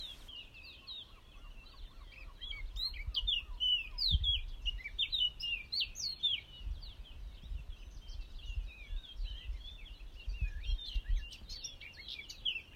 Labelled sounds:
Eurasian Blackcap (Sylvia atricapilla)
- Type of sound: song
- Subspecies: atlantis
- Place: Terceira Island, Açores, Portugal
- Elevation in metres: 60
- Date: 2019-07-14 09:00